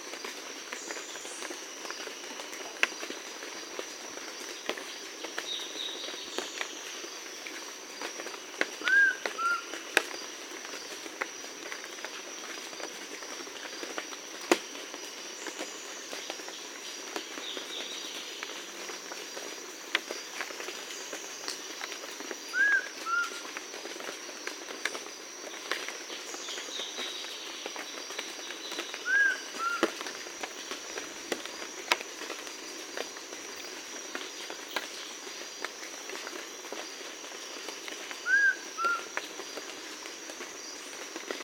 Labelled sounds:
Large-headed Flatbill (Ramphotrigon megacephalum)
- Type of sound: song